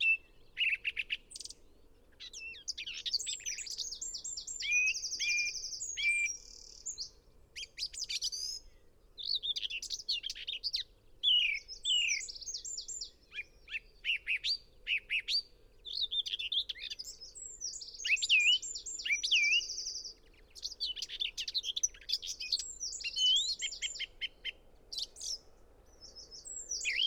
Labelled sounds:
Eurasian Wren (Troglodytes troglodytes)
- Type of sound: song
- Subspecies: troglodytes
- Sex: male
- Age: adult
- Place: Ryedale District (near Helperthorpe), North Yorkshire, England, United Kingdom
- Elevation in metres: 80
- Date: 2023-04-27 06:10